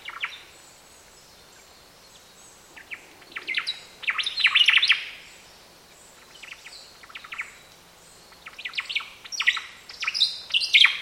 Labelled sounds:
Omao (Myadestes obscurus)
- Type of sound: song